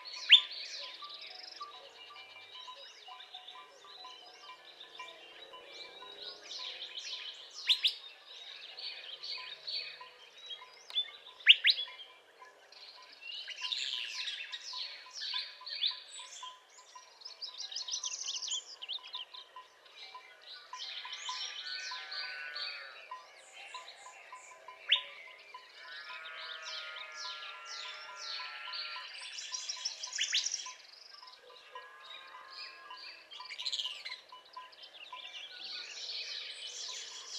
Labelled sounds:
Curve-billed Thrasher (Toxostoma curvirostre)
- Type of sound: call